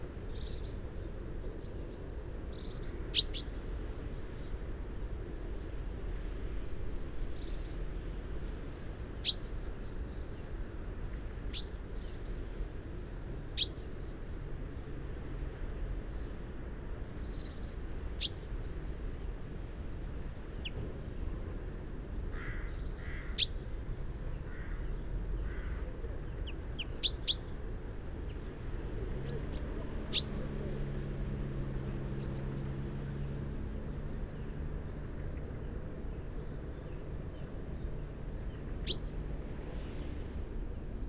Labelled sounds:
Common Chaffinch (Fringilla coelebs)
- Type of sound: call
- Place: Ryedale District (near Helperthorpe), North Yorkshire, England, United Kingdom
- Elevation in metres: 80
- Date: 2018-01-31 07:58